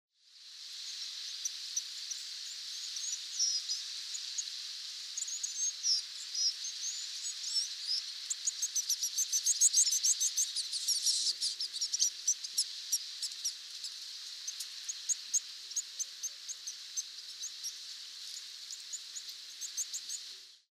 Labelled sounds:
Red-cheeked Cordon-bleu (Uraeginthus bengalus)
- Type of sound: call
- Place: Melka Ghebdu, Ethiopia
- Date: 2015-12-04 9:00
- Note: Different call types